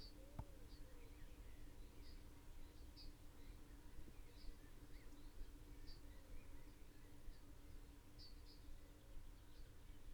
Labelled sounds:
Lesser Whitethroat (Curruca curruca)
- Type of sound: song